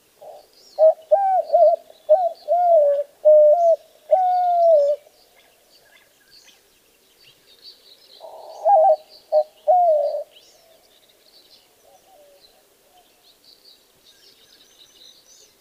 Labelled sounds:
White-winged Dove (Zenaida asiatica)
- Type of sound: song